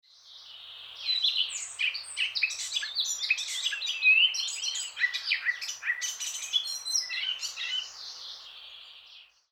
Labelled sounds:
Eurasian Blackcap (Sylvia atricapilla)
- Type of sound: imitation, song
- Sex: male
- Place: Mława (near Mlawa), Mława County, Masovian Voivodeship, Poland
- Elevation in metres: 140
- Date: 2014-06-17 04:30
- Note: Mimicry Phoenicurus phoenicurus. Habitat: garden in the suburbs